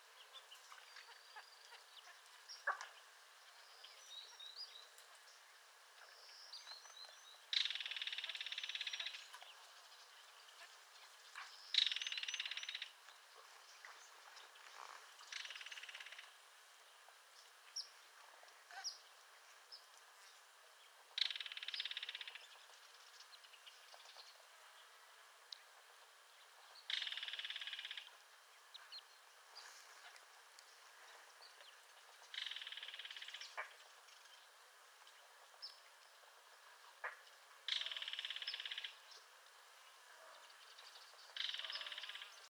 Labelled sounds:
Belted Kingfisher (Megaceryle alcyon)
- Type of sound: call